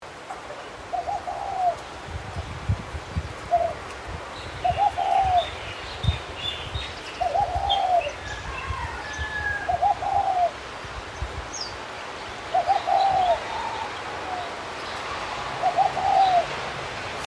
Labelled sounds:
Spotted Dove (Spilopelia chinensis)
- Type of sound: song
- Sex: male
- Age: adult
- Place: Koloa, Kauai County, Hawaii, United States
- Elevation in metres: 10
- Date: 2024-01-03 08:30
- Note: about 10m away in condo yard